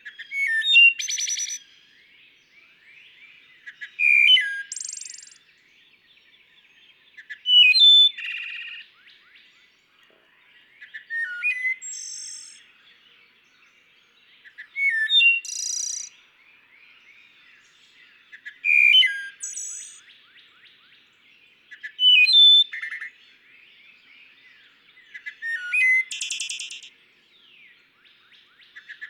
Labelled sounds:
Wood Thrush (Hylocichla mustelina)
- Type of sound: dawn song